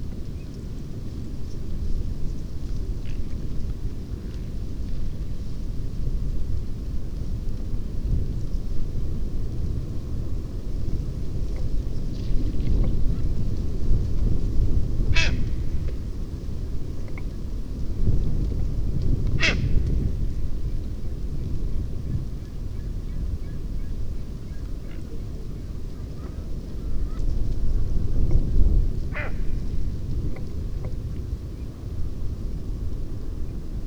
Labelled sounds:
Grey Heron (Ardea cinerea)
- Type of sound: flight call